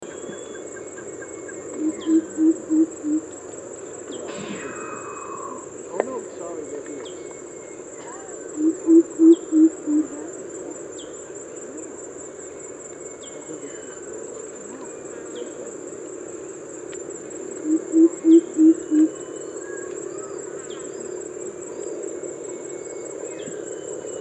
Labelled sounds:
Greater Coucal (Centropus sinensis)
- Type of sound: song
- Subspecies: intermedius
- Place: Cát Tiên National Park, Tân Phú, Dong Nai, Vietnam
- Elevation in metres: 140
- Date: 2017-02-03 16:18